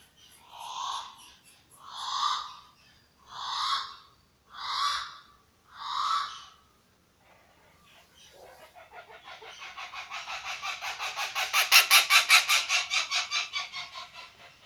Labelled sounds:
Channel-billed Cuckoo (Scythrops novaehollandiae)